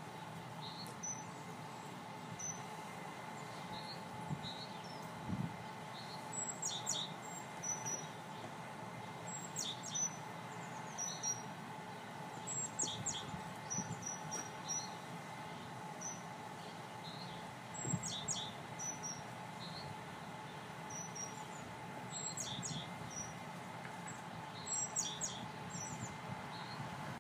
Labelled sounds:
Great Tit (Parus major)
- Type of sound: call